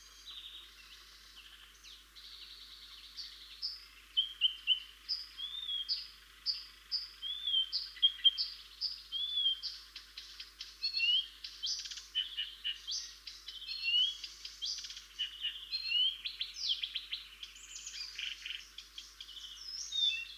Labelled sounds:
Blyth's Reed Warbler (Acrocephalus dumetorum)
- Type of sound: song